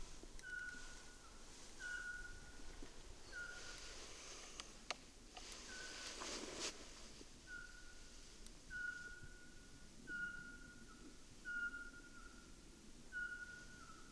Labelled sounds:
Eurasian Pygmy Owl (Glaucidium passerinum)
- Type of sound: song
- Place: Ekerö Municipality, Stockholms län, Sweden
- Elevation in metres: 40
- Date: 2022-01-09 8:35
- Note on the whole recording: Recording was modified in Audacity by highpass filer 600Hz 6 dB and then gain by 15. Habitat is forrest